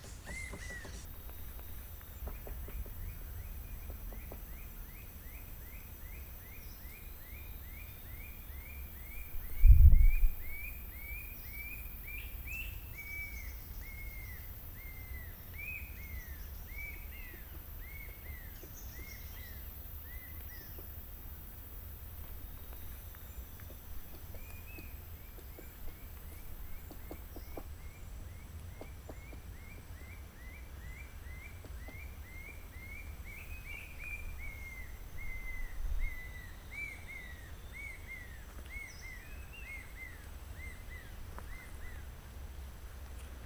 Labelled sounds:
Black-breasted Puffbird (Notharchus pectoralis)
- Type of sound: song